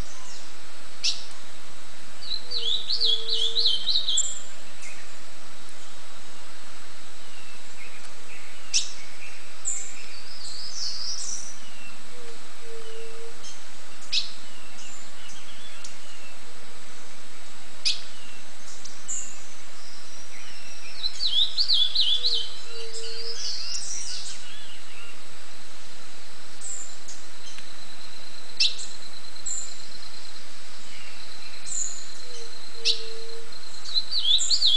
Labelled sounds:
Ultramarine Grosbeak (Cyanoloxia brissonii)
- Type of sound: song